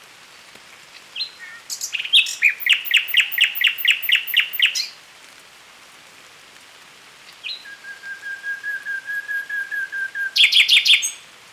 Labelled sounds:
Common Nightingale (Luscinia megarhynchos)
- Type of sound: song